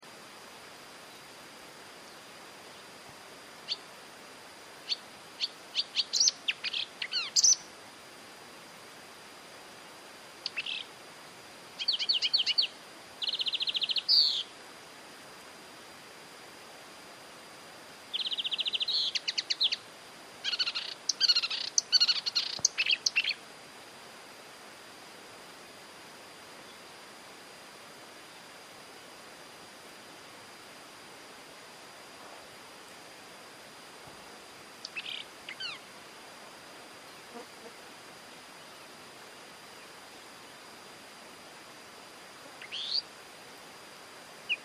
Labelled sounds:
Marsh Warbler (Acrocephalus palustris)
- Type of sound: song
- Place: Husebø, Meland, Hordaland, Norway
- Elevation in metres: 15
- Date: 2016-06-15 00:30
- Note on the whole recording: Not singing as enthusiastic as the other marsh warblers that I have found prevoius years in my area